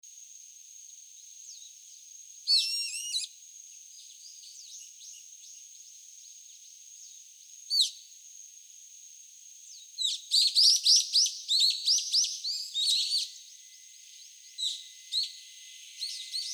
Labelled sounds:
Brown-eared Bulbul (Hypsipetes amaurotis)
- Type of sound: song
- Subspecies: nagamichii
- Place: Lanyu Township, Taitung County, Taiwan Province, Taiwan
- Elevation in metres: 20
- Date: 2017-05-16 12:30
- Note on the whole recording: Located in woods near bridge over nearby road. Cloudy, raining, temperatures about 15 degrees with gusty winds from ocean